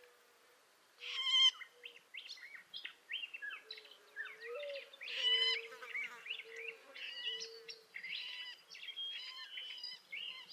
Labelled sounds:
Curve-billed Thrasher (Toxostoma curvirostre)
- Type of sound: song